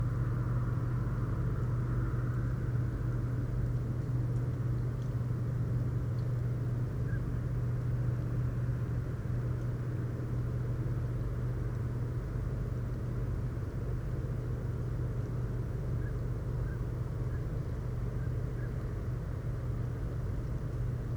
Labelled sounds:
Northern Pintail (Anas acuta)
- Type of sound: nocturnal flight call
- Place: Saint-Junien, Haute-Vienne, Nouvelle-Aquitaine, France
- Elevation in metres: 220
- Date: 2024-03-12 21:34